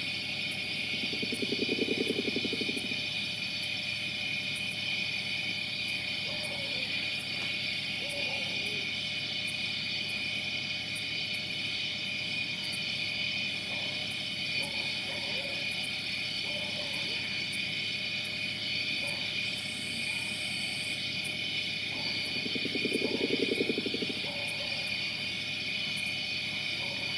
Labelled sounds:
Band-bellied Owl (Pulsatrix melanota)
- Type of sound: song